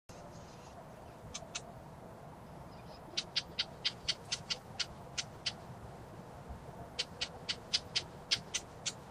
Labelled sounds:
Red-backed Shrike (Lanius collurio)
- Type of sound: alarm call
- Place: Dahme-Spreewald (near Heidesee), Brandenburg, Germany
- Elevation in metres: 40
- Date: 2015-07-28 05:20